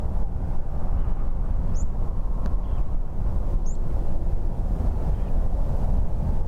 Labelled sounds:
European Rock Pipit (Anthus petrosus)
- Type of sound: call
- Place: Nummer Een, Nummer Een (near Hoofdplaat), Sluis, Zeeland, Netherlands
- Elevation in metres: 0
- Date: 2022-12-18 14:30